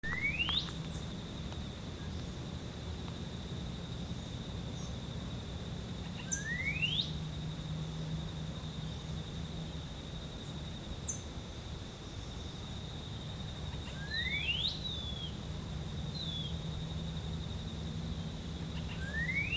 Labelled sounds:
Black-winged Saltator (Saltator atripennis)
- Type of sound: song
- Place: Guaduas, Cundinamarca, Colombia
- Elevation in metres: 1900
- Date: 2013-04-15 07:10